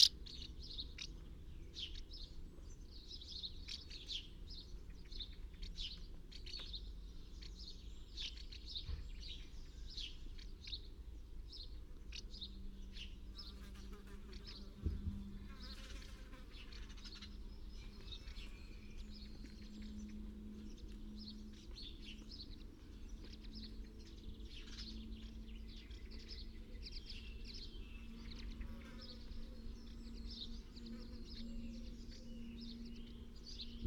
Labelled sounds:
Common House Martin (Delichon urbicum)
- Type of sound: call